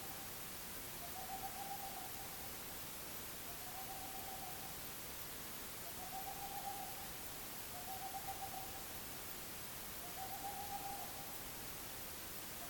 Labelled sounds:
Boreal Owl (Aegolius funereus)
- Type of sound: song